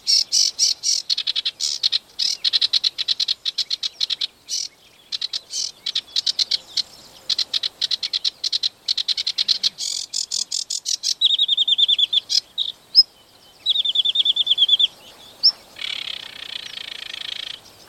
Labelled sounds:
Sedge Warbler (Acrocephalus schoenobaenus)
- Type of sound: song